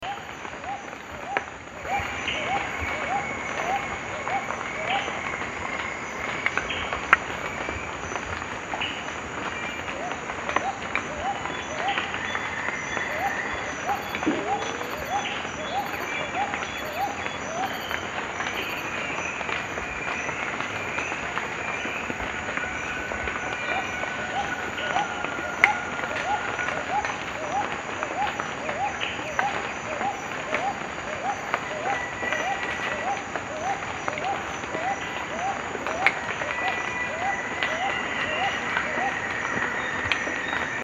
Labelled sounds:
Sultan's Cuckoo-Dove (Macropygia doreya)
- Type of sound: song
- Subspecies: doreya
- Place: Nimbokrang, Papua, Indonesia
- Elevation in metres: 70
- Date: 2014-07-27 06:02